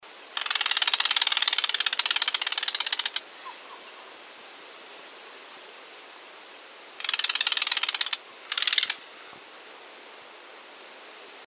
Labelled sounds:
Malagasy Brush Warbler (Nesillas typica)
- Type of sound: song?
- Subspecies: typica
- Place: Anjozorobe, Mananara Lodge, Madagascar
- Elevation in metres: 1300
- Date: 2012-11-16